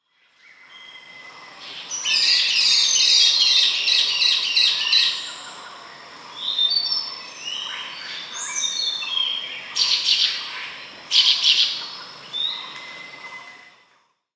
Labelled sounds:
Sultan Tit (Melanochlora sultanea)
- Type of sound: call
- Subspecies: flavocristata
- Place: Kaeng Krachan National Park, KM 26-29, Phetchaburi, Thailand
- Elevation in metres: 900
- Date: 2016-04-24 07:00